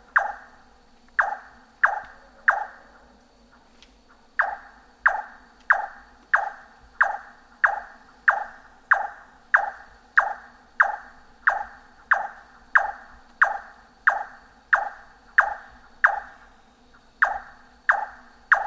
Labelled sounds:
Large-tailed Nightjar (Caprimulgus macrurus)
- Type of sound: song